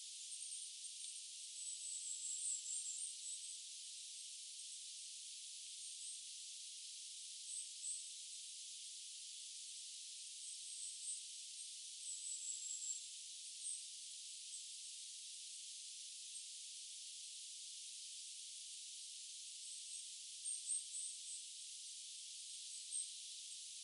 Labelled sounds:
Goldcrest (Regulus regulus)
- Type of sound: call